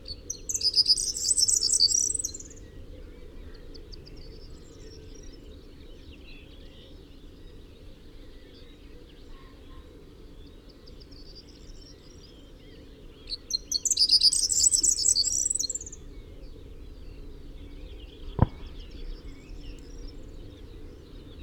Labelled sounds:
Corn Bunting (Emberiza calandra)
- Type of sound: song